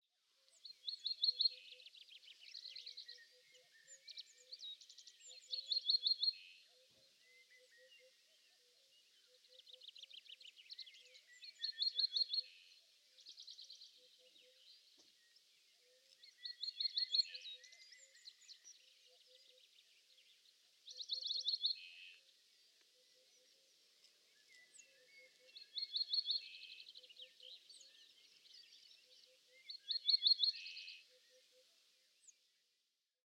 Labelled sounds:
Ortolan Bunting (Emberiza hortulana)
- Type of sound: song
- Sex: male
- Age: adult
- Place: Alt Urgell (near Cabó), Lérida, Cataluña, Spain
- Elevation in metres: 1200
- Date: 2021-05-22 07:00